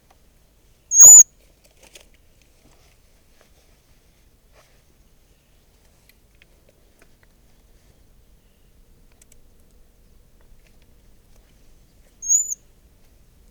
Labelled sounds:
Brown-headed Cowbird (Molothrus ater)
- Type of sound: alarm call
- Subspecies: obscurus
- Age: juvenile
- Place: Topolobampo, Ahome, Sinaloa, Mexico
- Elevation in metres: 40
- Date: 2020-06-09 07:00
- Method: field recording, in the hand